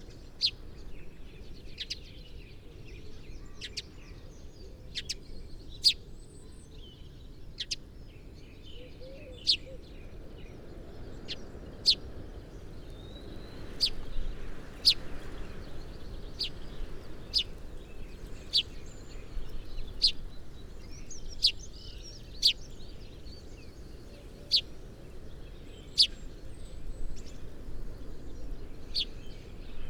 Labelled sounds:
Eurasian Tree Sparrow (Passer montanus)
- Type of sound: call